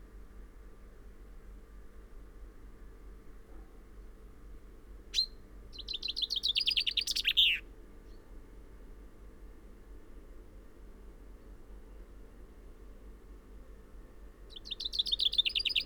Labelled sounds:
Common Chaffinch (Fringilla coelebs)